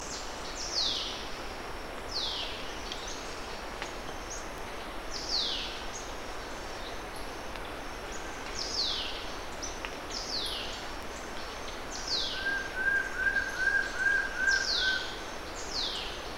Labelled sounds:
Fulvous Shrike-Tanager (Lanio fulvus)
- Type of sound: song
- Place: Lower escalera, Bolivar 200 -, Venezuela
- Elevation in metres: 1000
- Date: 2002-07-26 08:00